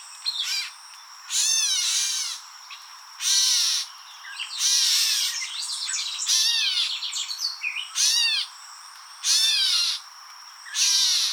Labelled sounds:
Grey Catbird (Dumetella carolinensis)